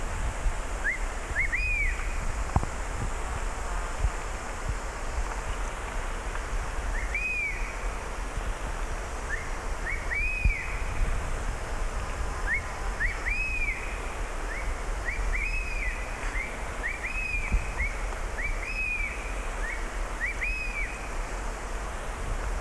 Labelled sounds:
Black Hawk-Eagle (Spizaetus tyrannus)
- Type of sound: flight call
- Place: La Escalera, Sierra de Lema, Bolívar, Venezuela
- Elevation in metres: 1300
- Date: 1994-07-11